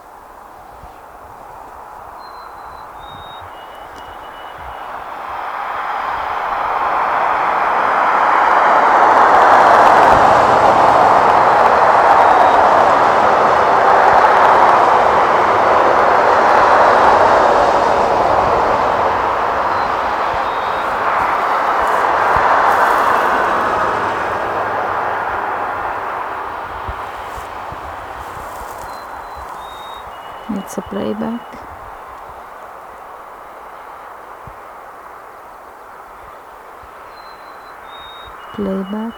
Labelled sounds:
White-throated Sparrow (Zonotrichia albicollis)
- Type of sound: song